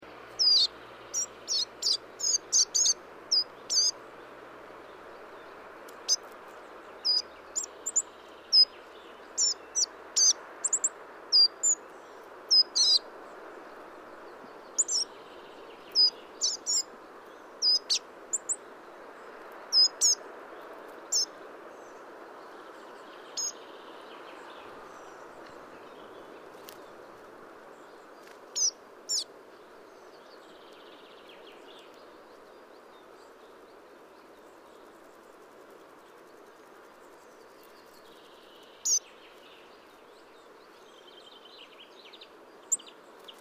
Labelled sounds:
Coal Tit (Periparus ater)
- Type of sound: call
- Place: Solsonès, Catalunya, Spain
- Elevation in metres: 2000
- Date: 2020-07-18 14:30